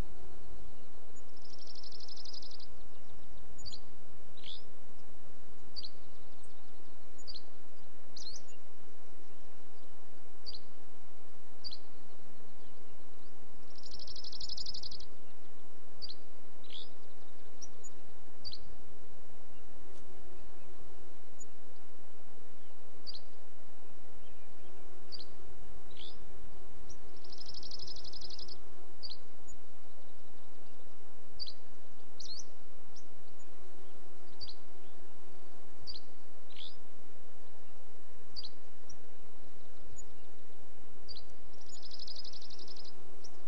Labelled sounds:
American Dusky Flycatcher (Empidonax oberholseri)
- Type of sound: song